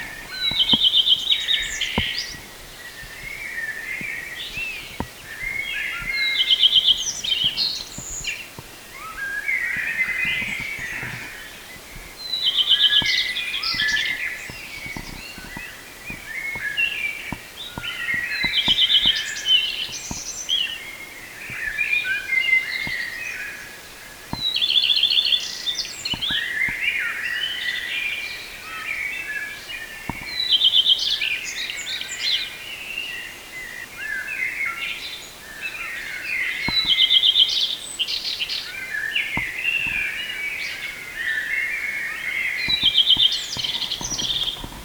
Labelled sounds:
Common Redstart (Phoenicurus phoenicurus)
- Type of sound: song
- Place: Gedser village - unspecified, Denmark
- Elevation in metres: 8
- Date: 2014-06-03 03:44